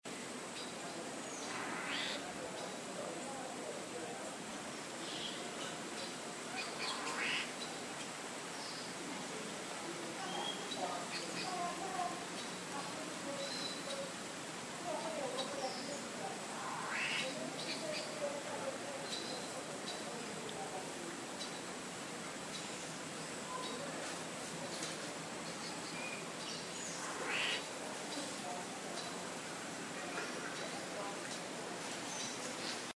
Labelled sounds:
Purple-throated Fruitcrow (Querula purpurata)
- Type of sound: call
- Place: Zuid-Para, Para, Suriname
- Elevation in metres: 10
- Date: 2017-11-08 10:56
- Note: Solitary male fruitcrow preening, making very soft 'sho-wee' sounds, the first at 2 secs from the start